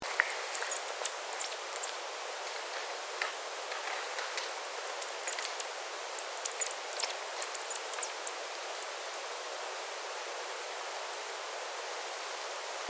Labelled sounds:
Blue-and-black Tanager (Tangara vassorii)
- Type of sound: call
- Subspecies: vassorii
- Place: RNA Loro Orejiamarillo, Jardín, Antioquia, Colombia
- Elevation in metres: 2800
- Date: 2008-07-28 12:00